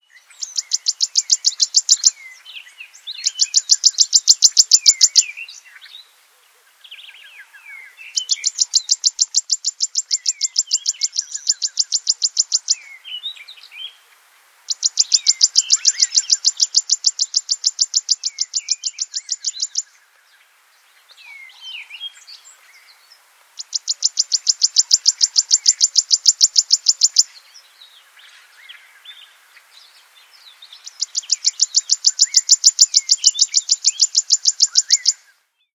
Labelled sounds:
Tawny-flanked Prinia (Prinia subflava)
- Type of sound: song
- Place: Makana Local Municipality (near Kings Heights), Western District, Eastern Cape, South Africa
- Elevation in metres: 220
- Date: 2021-10-16 07:30
- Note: Calling from streamside vegetation